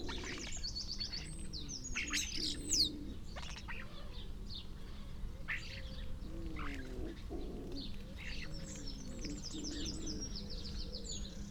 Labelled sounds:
Common Starling (Sturnus vulgaris)